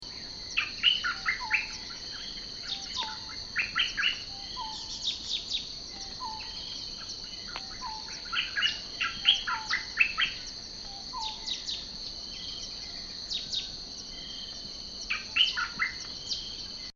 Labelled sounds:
Stripe-throated Bulbul (Pycnonotus finlaysoni)
- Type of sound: song
- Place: Vietnam